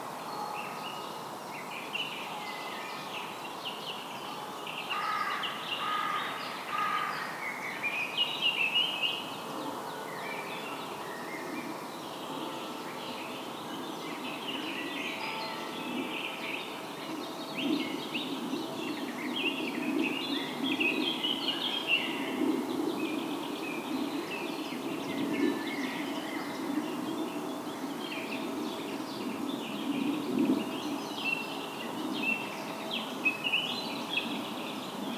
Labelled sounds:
Carrion Crow (Corvus corone)
- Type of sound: call